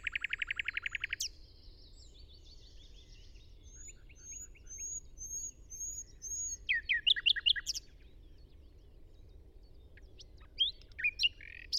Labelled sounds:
Common Nightingale (Luscinia megarhynchos)
- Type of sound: bird not seen